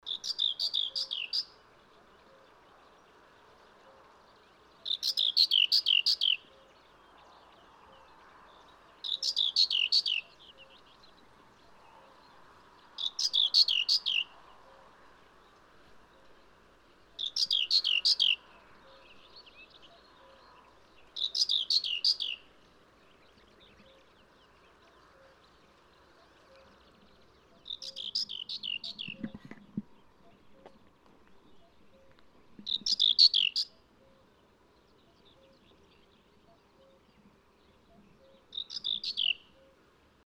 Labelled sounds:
Common Whitethroat (Curruca communis)
- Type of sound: abberant, song
- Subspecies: communis
- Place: Werbeliner See, near Delitz, Sachsen, Germany
- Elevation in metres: 110
- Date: 2014-06-02 14:30
- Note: abberant song of a probably deaf bird – same individual in XC344649, XC344648